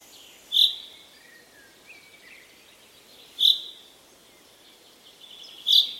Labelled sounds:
Common Chaffinch (Fringilla coelebs)
- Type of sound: call
- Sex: male
- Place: Tuksi, Noarootsi Parish, Lääne maakond, Estonia
- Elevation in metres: 30
- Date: 2015-05-24 20:30
- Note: Noise removal with Audacity. Same bird on other recordings from the same day